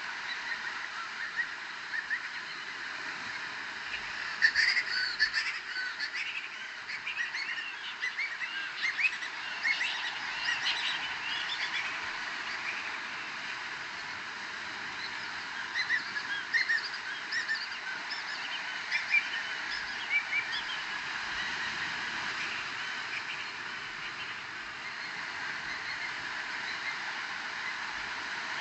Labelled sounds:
Barolo Shearwater (Puffinus baroli)